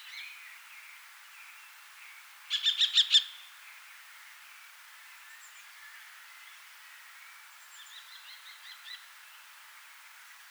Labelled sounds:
Common Kestrel (Falco tinnunculus)
- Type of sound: flight call